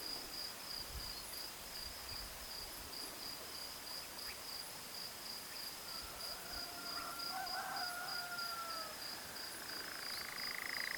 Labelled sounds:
European Nightjar (Caprimulgus europaeus)